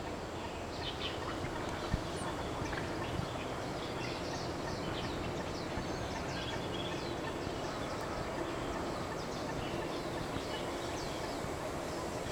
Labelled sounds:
Common Moorhen (Gallinula chloropus)
- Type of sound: call
- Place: Jiji Township, Taiwan
- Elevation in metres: 260
- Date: 2021-03-16 06:30